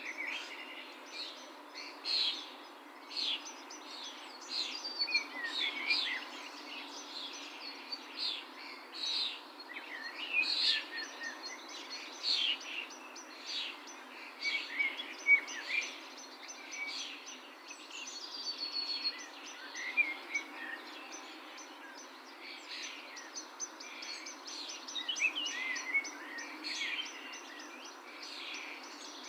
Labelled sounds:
European Goldfinch (Carduelis carduelis)